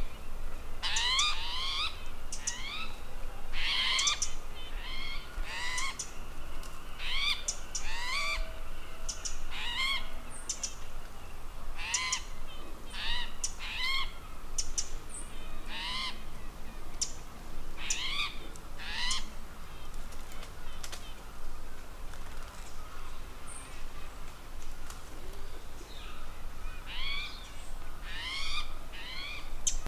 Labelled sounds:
Spotted Towhee (Pipilo maculatus)
- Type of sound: call